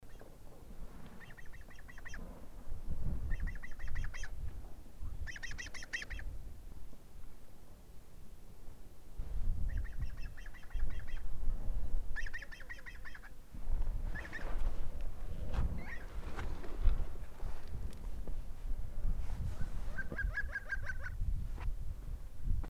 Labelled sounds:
Andean Flicker (Colaptes rupicola)
- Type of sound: song
- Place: Lagunillas (alrededores), Ruta 7, Pozuelos, Jujuy, Argentina
- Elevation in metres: 3500
- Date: 2012-02-13 10:00